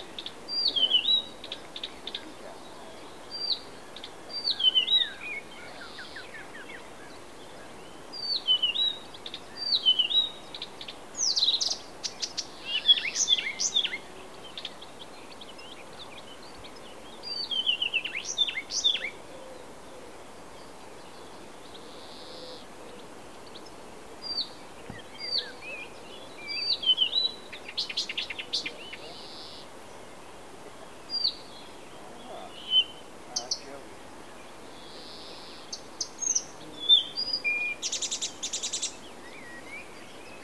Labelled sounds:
Blyth's Reed Warbler (Acrocephalus dumetorum)